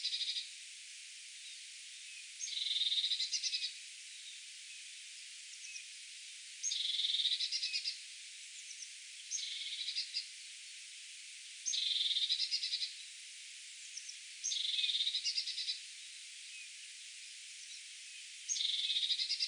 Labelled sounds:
Eurasian Blue Tit (Cyanistes caeruleus)
- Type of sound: alarm call